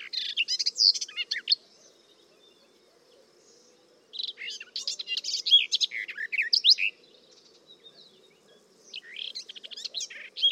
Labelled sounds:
Garden Warbler (Sylvia borin)
- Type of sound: song